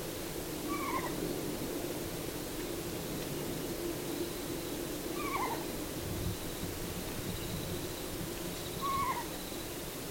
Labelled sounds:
Western Screech Owl (Megascops kennicottii)